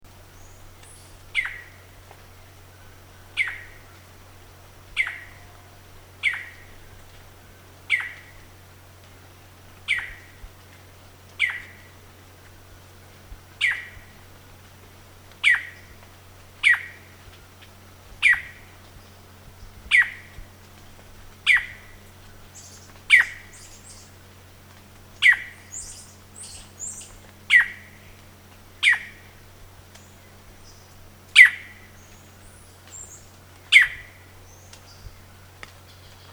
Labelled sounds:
Goeldi's Antbird (Percnostola goeldii)
- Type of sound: call
- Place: Pantiacolla, Peru
- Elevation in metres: 440
- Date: 2014-07-20 06:00
- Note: Calling from floodplane forest